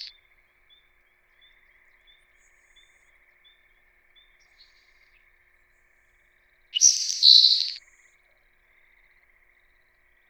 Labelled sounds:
Nelson's Sparrow (Ammospiza nelsoni)
- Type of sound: song